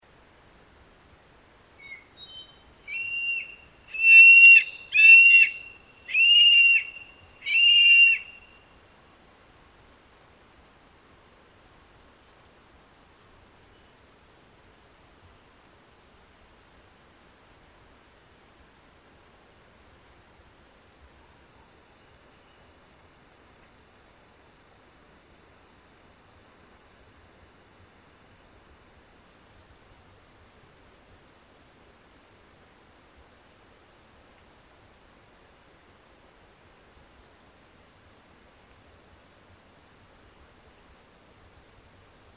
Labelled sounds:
Black-and-chestnut Eagle (Spizaetus isidori)
- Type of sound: call
- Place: Tandayapa Valley, Pichincha, Ecuador
- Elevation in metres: 1700
- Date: 2010-09-05 11:00
- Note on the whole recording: calls from an adult (female?) at a nest